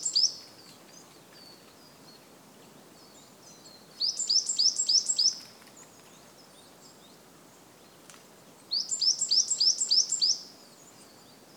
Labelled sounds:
Coal Tit (Periparus ater)
- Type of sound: song